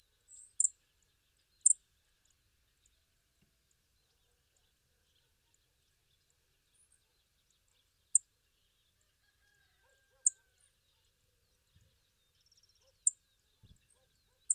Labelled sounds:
Grasshopper Sparrow (Ammodramus savannarum)
- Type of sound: call
- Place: San Pablo Etla, San Pablo Etla, Oaxaca, Mexico
- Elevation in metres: 1700
- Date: 2020-12-12 08:30